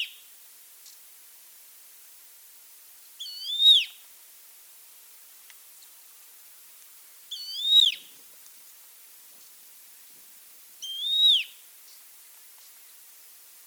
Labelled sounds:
Stripe-backed Antbird (Myrmorchilus strigilatus)
- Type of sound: call